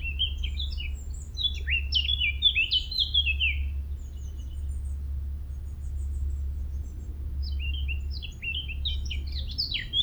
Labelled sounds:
Eurasian Blackcap (Sylvia atricapilla)
- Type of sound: song